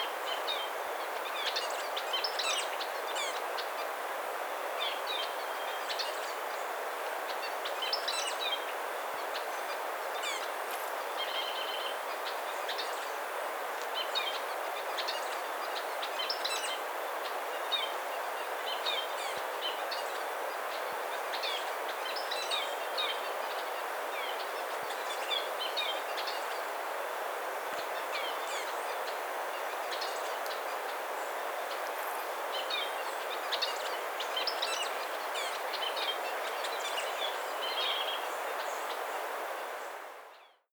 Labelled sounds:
Chestnut-breasted Chlorophonia (Chlorophonia pyrrhophrys)